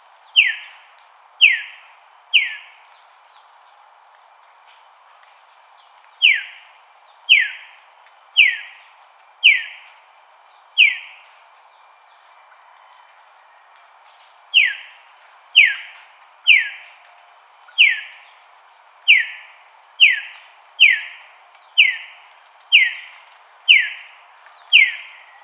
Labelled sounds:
Greater Racket-tailed Drongo (Dicrurus paradiseus)
- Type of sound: call
- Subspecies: platurus
- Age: adult
- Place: Dairy Farm Nature Park, Singapore
- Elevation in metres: 40
- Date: 2023-01-21 09:00